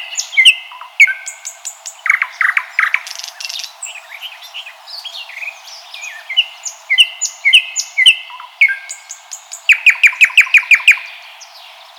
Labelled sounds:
Thrush Nightingale (Luscinia luscinia)
- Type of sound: song